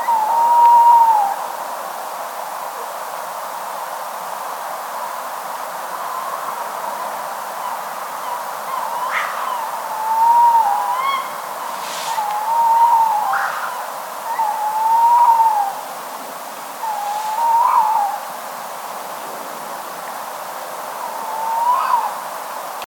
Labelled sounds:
Tawny Owl (Strix aluco)
- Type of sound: call